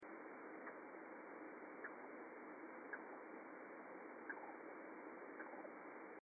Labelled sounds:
Yellow-billed Cuckoo (Coccyzus americanus)
- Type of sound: flight call, nocturnal flight call
- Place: United States Caroline New York Nocturnal Flight Call Recording Station, United States
- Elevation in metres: 420
- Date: 2013-05-09 00:00
- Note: Recordings made using a nocturnal flight call station between midnight and 5 AM